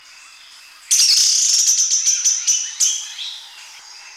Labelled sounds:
Grey-throated Leaftosser (Sclerurus albigularis)
- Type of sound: call
- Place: Rancho Grande area, Aragua, Venezuela
- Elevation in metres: 1200
- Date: 1993-03-19
- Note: ID certainty 100%. (Archiv. tape 3 side B track 5 seq. C)